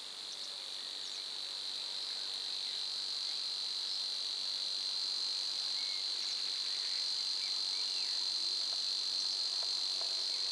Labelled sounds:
Savi's Warbler (Locustella luscinioides)